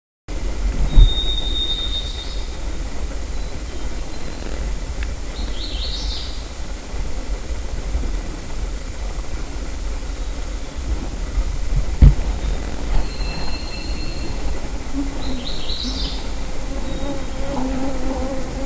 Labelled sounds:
Hooded Warbler (Setophaga citrina)
- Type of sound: song
- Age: adult
- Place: Kispiox, Kitimat-Stikine, British Columbia, Canada
- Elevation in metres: 480
- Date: 2020-07-12 10:00
- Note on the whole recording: Recording was normalized. Habitat: Boundary between Unit C2 (small clearcut patches) and C3 (clearcut), Breeding Season (Jun-Jul), Date Creek Research Forest, Gitxsan Territory, Hazelton, Hazelton Area, Interior-Cedar-Hemlock (ICH) biogeoclimatic zone, Kispiox, Kispiox Forest District,. Sound ID in the Merlin Bird ID app determined the species to be a Hooded Warbler. This would be a first for the Hazelton area. For the Hooded Warbler range is the south-eastern USA. Is the bird song by a Magnolia Warbler?